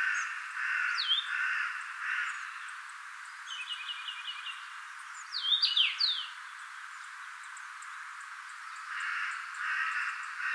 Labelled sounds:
Common Rosefinch (Carpodacus erythrinus)
- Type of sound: song